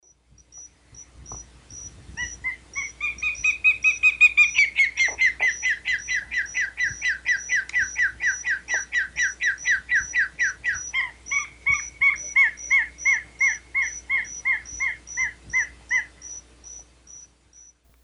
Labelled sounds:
Peruvian Thick-knee (Burhinus superciliaris)
- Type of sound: song, (?) song
- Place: Loja: SW of Zapotillo, Ecuador
- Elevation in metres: 150